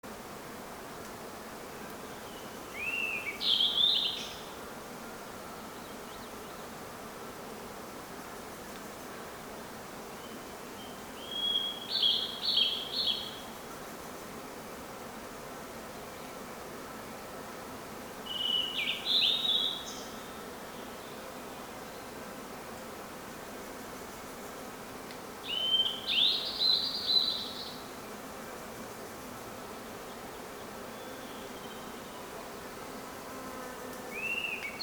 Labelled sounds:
Yellow-rumped Flycatcher (Ficedula zanthopygia)
- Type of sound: song
- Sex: male
- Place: Linevichi, gorod Ussuriysk, Primorskiy kray, Russian Federation
- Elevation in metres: 120
- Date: 2015-06-20 10:30